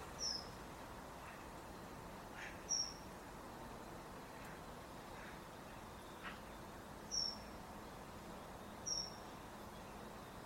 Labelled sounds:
Dunnock (Prunella modularis)
- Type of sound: begging call